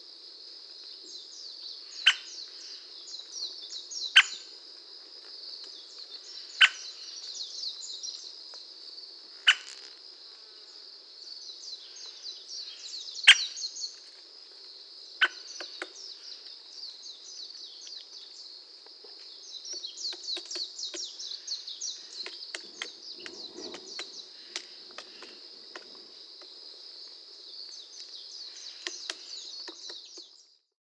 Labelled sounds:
White-backed Woodpecker (Dendrocopos leucotos)